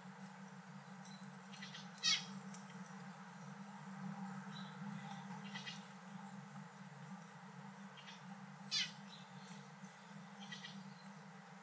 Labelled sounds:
Eurasian Tree Sparrow (Passer montanus)